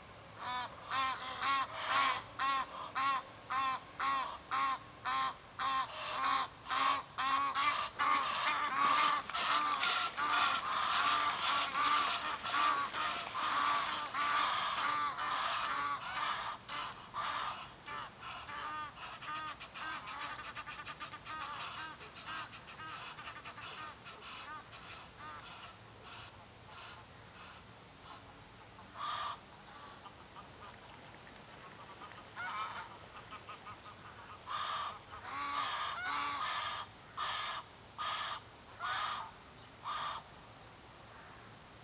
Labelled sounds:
Egyptian Goose (Alopochen aegyptiaca)
- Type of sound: call